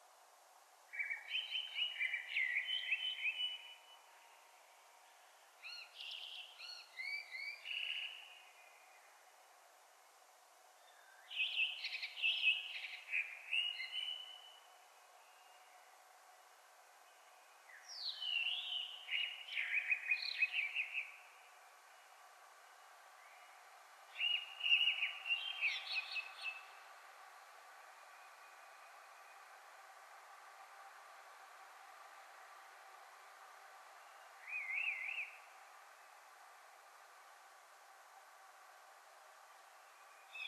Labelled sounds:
Chinese Blackbird (Turdus mandarinus)